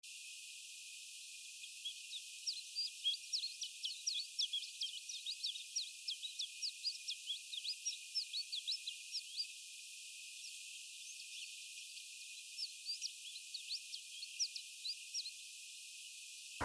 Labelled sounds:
Common Chiffchaff (Phylloscopus collybita)
- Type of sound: song
- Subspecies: tristis
- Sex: male
- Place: Kitab, Kitab District, Kashkadarya Province, Uzbekistan
- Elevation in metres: 650
- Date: 2014-05-11 06:30